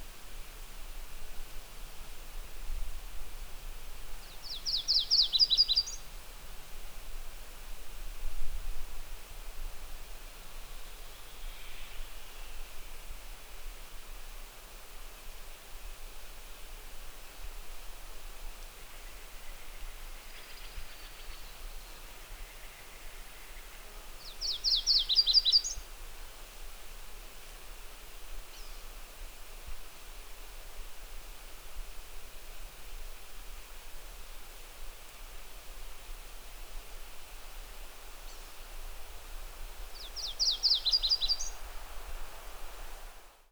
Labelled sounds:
Virginia's Warbler (Leiothlypis virginiae)
- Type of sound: song